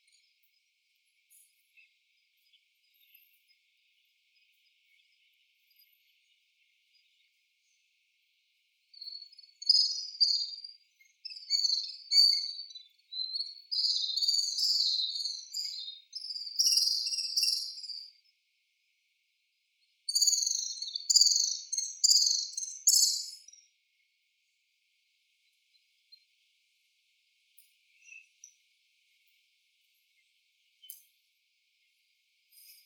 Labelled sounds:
House Swift (Apus nipalensis)
- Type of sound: call